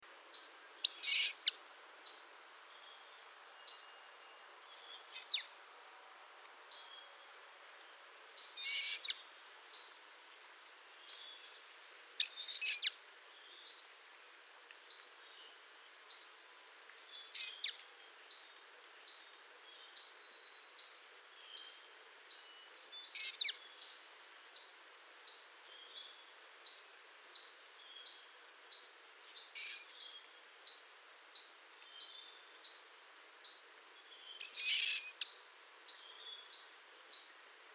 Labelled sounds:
White-rumped Hawk (Parabuteo leucorrhous)
- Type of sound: call
- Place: ACP Abra Patricia-Alto Nieva, San Martín, Peru
- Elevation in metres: 2230
- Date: 2010-01-04 11:16